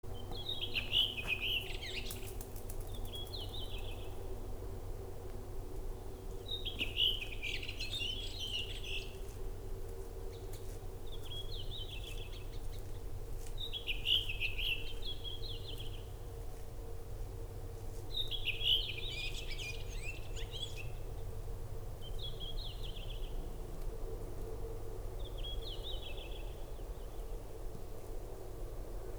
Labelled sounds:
Redwing (Turdus iliacus)
- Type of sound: song
- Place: Surgutsky District, Khanty-Mansiyskiy avtonomnyy okrug, Russian Federation
- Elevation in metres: 60
- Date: 2018-05-28 22:00